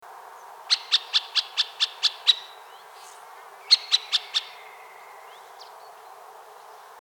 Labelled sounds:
Middle Spotted Woodpecker (Dendrocoptes medius)
- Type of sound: call
- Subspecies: medius
- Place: Forêt de Sénart (near Montgeron), Essonne, Île-de-France, France
- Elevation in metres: 80
- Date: 2013-09-05 09:00
- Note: Classic calls of adult. The first note a little higher than the others